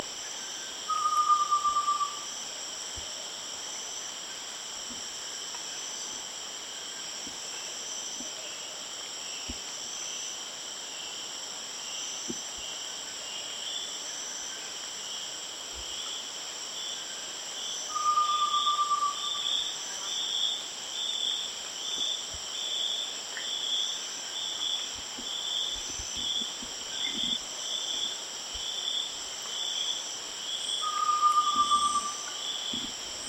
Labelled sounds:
Amazonian Pygmy Owl (Glaucidium hardyi)
- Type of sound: song
- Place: 'piste Armontabo', piste de Saut Maripa, Saint-Georges, French Guiana
- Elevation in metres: 90
- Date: 2019-01-26 15:00